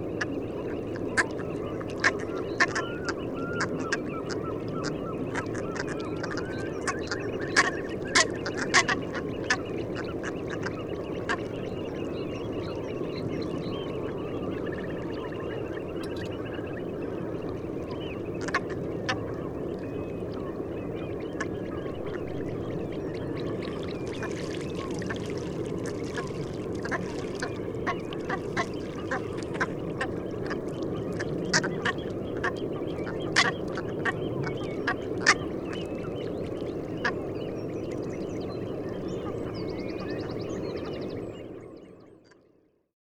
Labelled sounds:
Brant Goose (Branta bernicla)
- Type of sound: call